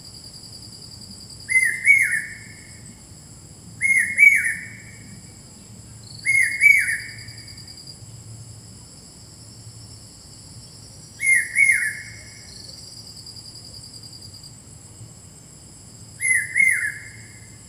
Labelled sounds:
Common Hawk-Cuckoo (Hierococcyx varius)
- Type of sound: call